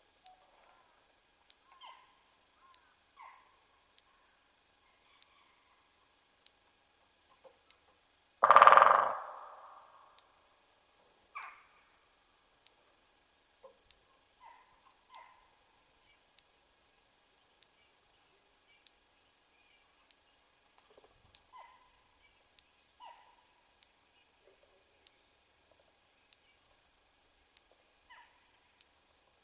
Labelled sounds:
Great Spotted Woodpecker (Dendrocopos major)